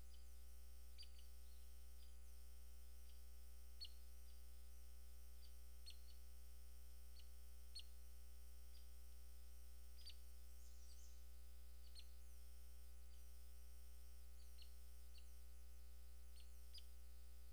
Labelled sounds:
Hairy Woodpecker (Leuconotopicus villosus)